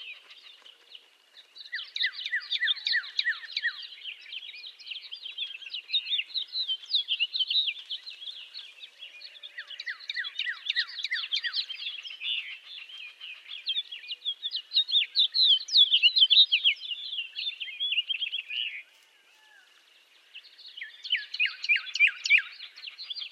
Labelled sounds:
Pyrrhuloxia (Cardinalis sinuatus)
- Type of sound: song